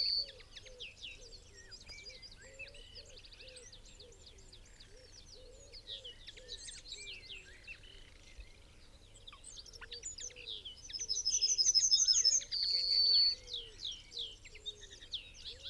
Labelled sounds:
Yellowhammer (Emberiza citrinella)
- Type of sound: song